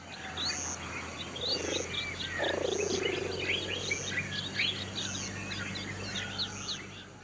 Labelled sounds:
White-backed Night Heron (Gorsachius leuconotus)
- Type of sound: song
- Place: Etomé, Ziguinchor, Senegal
- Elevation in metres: 10
- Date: 2019-07-04 06:15
- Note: fairly distant bird singing from vegetation at edge of water during dawn chorus (still mostly dark at time of recording)